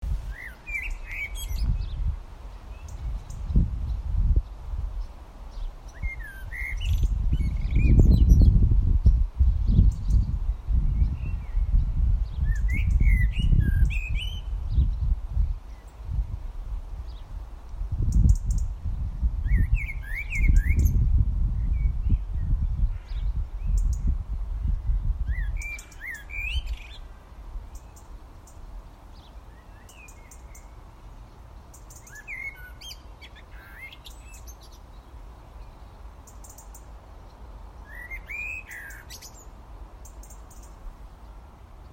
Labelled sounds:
Common Blackbird (Turdus merula)
- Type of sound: song
- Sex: male
- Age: adult
- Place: Great Britain (near Walton), Cumbria, England, United Kingdom
- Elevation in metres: 50
- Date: 2019-07-01 10:30
- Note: Recorded with Voice Memos on iPhone7, normalized to -3dB and converted to mp3. Beginning and end trimmed to remove noises by the recordist but otherwise no modifications. Male (black) bird was singing at the outer edge of a tree, about 20 feet off the ground